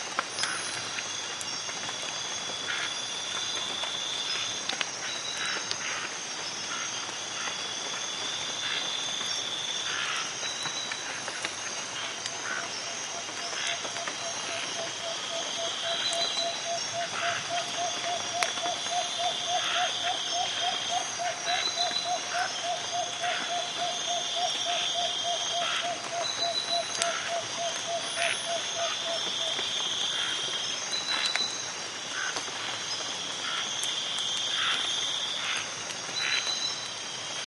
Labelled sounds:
Tawny-bellied Screech Owl (Megascops watsonii)
- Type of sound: song